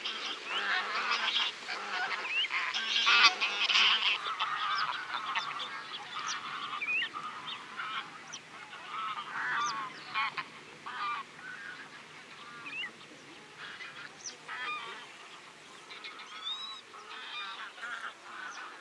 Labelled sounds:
Pacific Golden Plover (Pluvialis fulva)
- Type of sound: flight call
- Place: Durgun, Khovd, Mongolia
- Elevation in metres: 1200
- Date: 2022-09-03 09:00